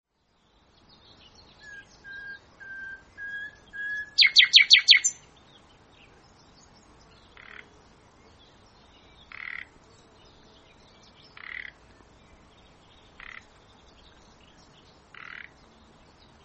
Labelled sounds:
Common Nightingale (Luscinia megarhynchos)
- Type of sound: song
- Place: Painshill Farm, Dunsfold, United Kingdom
- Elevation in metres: 70
- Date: 2021-05-02 12:57
- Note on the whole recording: Singing from thick hawthorn thicket